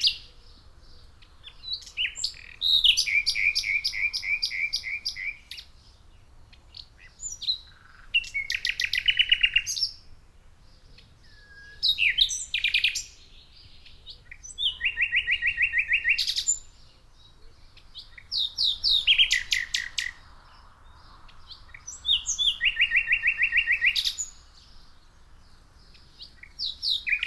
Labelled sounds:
Common Nightingale (Luscinia megarhynchos)
- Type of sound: song